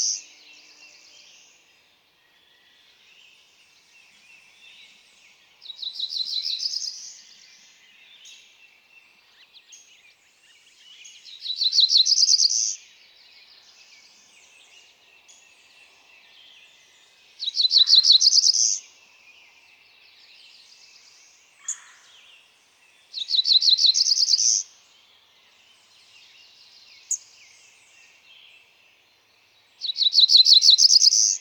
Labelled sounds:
Cerulean Warbler (Setophaga cerulea)